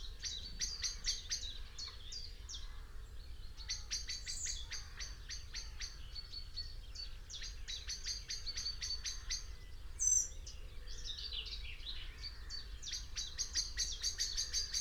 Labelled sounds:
Carrion Crow (Corvus corone)